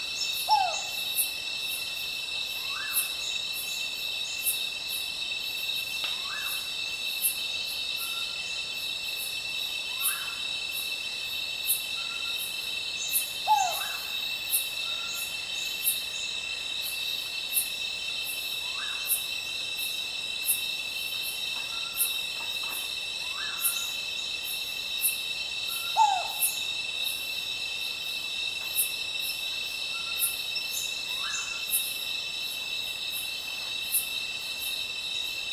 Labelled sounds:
Sunda Scops Owl (Otus lempiji)
- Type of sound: song